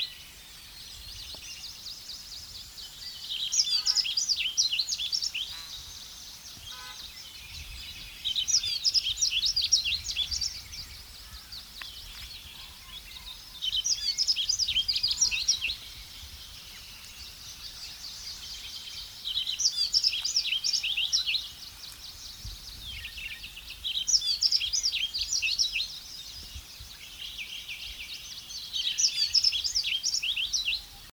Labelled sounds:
Yellow-throated Bunting (Emberiza elegans)
- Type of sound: song